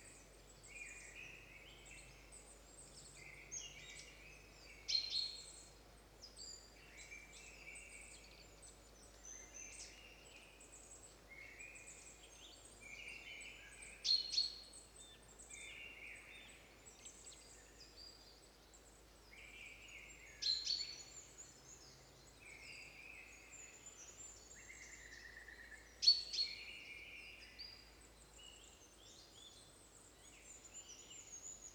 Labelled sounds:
Common Chaffinch (Fringilla coelebs)
- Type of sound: call